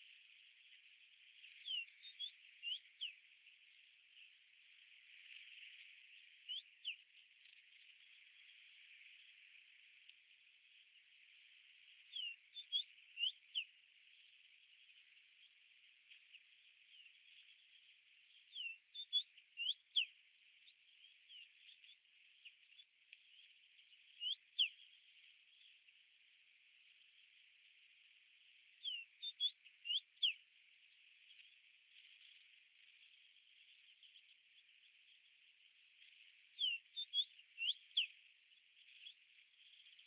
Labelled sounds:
Common Rosefinch (Carpodacus erythrinus)
- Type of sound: song